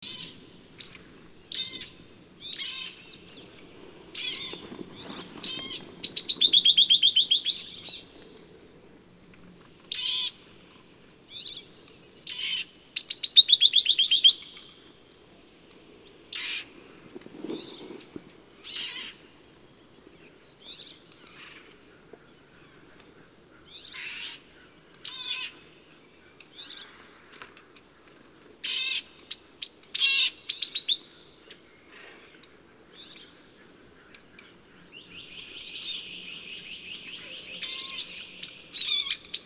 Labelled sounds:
Western Rock Nuthatch (Sitta neumayer)
- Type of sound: call, song
- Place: Demirkazık, Çamardı, Nigde, Turkey
- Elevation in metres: 1800
- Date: 2000-05-11 11:00